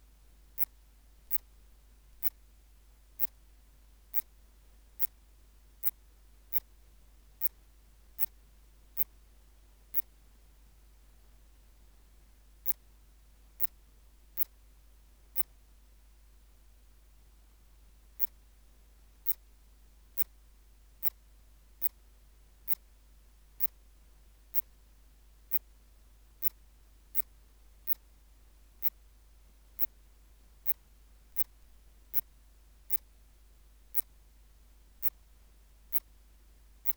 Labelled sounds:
Mediterranean Katydid (Phaneroptera nana)
- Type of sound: ? calling song